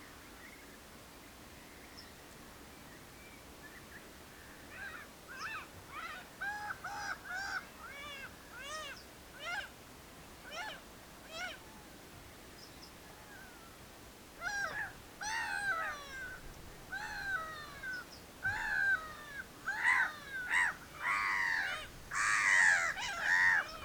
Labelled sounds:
Black-headed Gull (Chroicocephalus ridibundus)
- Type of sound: call